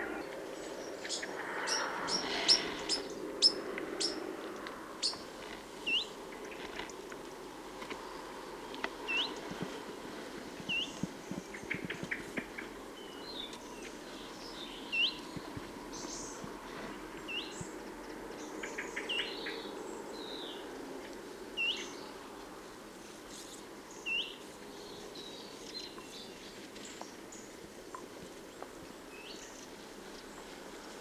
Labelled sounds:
Willow Warbler (Phylloscopus trochilus)
- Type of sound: call